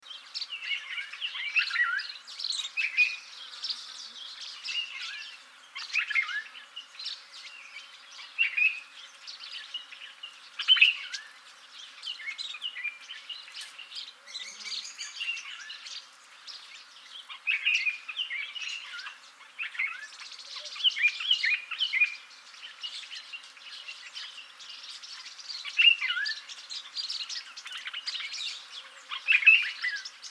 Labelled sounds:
Orange River White-eye (Zosterops pallidus)
- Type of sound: call
- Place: Onseepkans, Northern Cape, South Africa
- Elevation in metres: 380
- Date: 2019-10-26 08:52